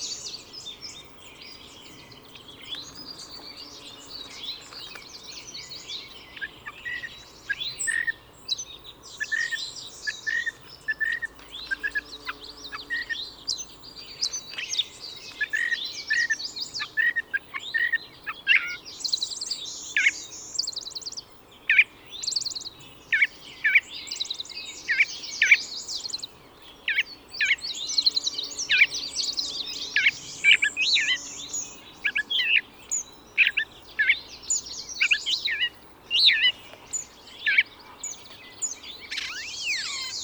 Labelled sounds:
Grey Catbird (Dumetella carolinensis)
- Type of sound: song